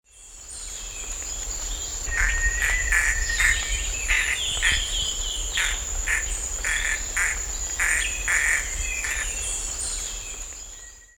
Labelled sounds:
Orange-fronted Barbet (Capito squamatus)
- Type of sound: call
- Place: Esmeraldas: Playa de Oro, village and vicinity, Río Santiago, Ecuador
- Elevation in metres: 60
- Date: 1997-06-04